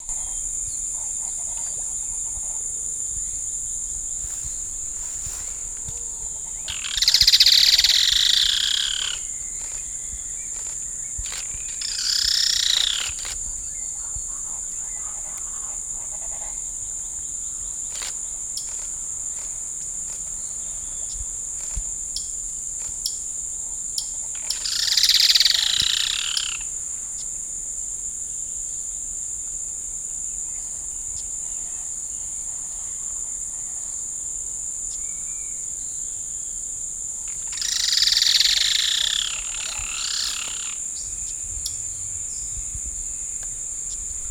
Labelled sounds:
Yellow-chinned Spinetail (Certhiaxis cinnamomeus)
- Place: Reserva El Roble, Pto Nare, Antioquia, Colombia
- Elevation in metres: 150
- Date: 2023-03-11 06:00